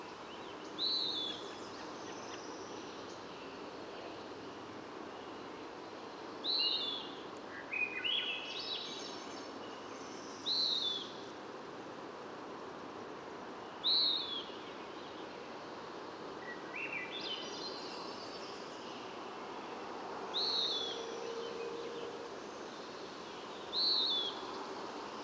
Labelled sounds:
Western Wood Pewee (Contopus sordidulus)
- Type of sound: song
- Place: LC Gunn Park, Canada
- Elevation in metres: 600
- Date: 2022-06-30 08:00